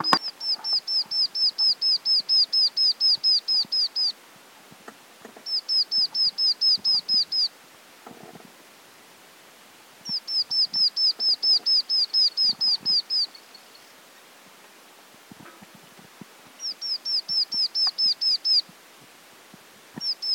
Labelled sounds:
Rufous-eared Warbler (Malcorus pectoralis)
- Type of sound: call
- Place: Klerksdorp, Southern DC, North West, South Africa
- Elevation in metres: 1500
- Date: 2018-05-17 09:00
- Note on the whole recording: Just noise was cut out at start and end of microphone moved. Dry, grey, scrubby short growth. Bird was excited about playback